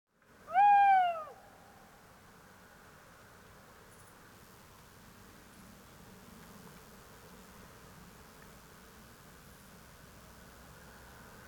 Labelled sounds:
Tawny Owl (Strix aluco)
- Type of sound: song
- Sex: male
- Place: Saint-Symphorien, Gironde, Aquitaine, France
- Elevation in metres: 80
- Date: 2009-10-22 20:30
- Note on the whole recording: Mâle